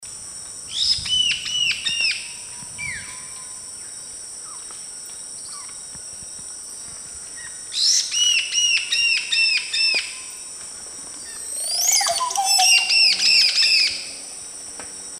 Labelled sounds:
White-bellied Parrot (Pionites leucogaster)
- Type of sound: song
- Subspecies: leucogaster
- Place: Belterra, PA - Bacia 261, Brazil
- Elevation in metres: 261
- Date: 2010-10-18 17:30